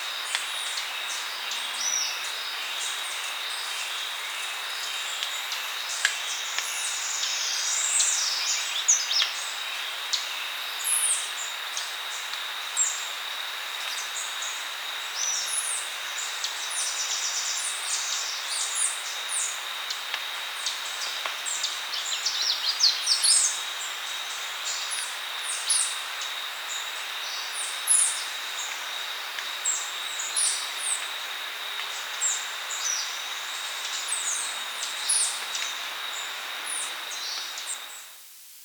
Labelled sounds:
Golden Tanager (Tangara arthus)
- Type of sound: song